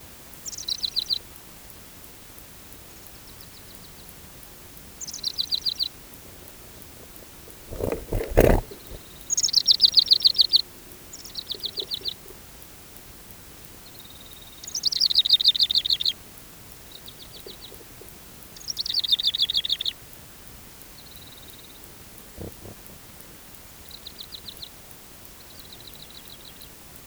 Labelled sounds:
Streaked Scrub Warbler (Scotocerca inquieta)
- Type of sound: song
- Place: Ramat Negev Regional Council, Southern District, Israel
- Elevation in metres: 550
- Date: 2023-06-26 07:37
- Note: landing noise by bird itself